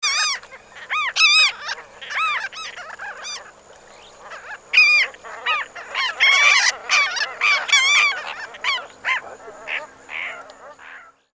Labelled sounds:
Large-billed Tern (Phaetusa simplex)
- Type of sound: canto
- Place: Ilhas de Jaci-Paraná, Brazil
- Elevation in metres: 0
- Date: 2018-07-28 17:25